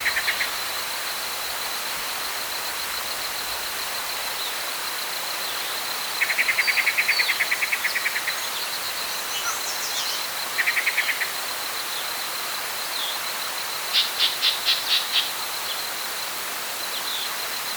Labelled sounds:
Yellow-breasted Chat (Icteria virens)
- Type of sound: song
- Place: Birchim Canyon (near Bishop), Inyo County, California, United States
- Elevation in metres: 1400
- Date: 2022-05-07 08:30